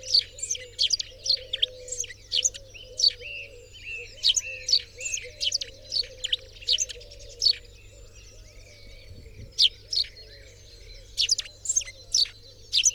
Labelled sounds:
Eurasian Tree Sparrow (Passer montanus)
- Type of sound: call